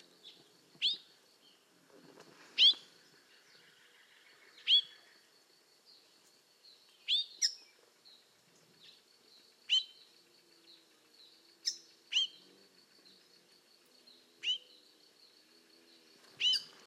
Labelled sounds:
Bronzed Cowbird (Molothrus aeneus)
- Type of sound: begging call